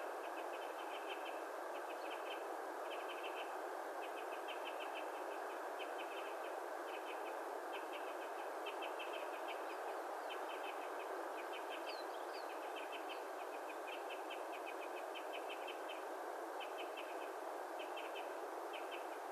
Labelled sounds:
Red Crossbill (Loxia curvirostra)
- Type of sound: call